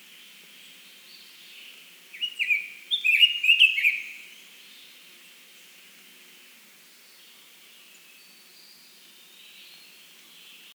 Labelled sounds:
Summer Tanager (Piranga rubra)
- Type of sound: song